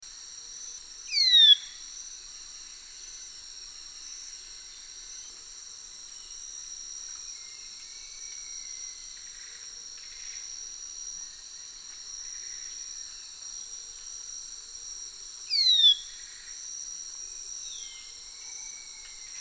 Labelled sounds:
Wire-tailed Manakin (Pipra filicauda)
- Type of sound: song
- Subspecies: filicauda
- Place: El Para, east of Archidona, Napo, Ecuador
- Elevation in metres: 750
- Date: 2011-01-14 09:00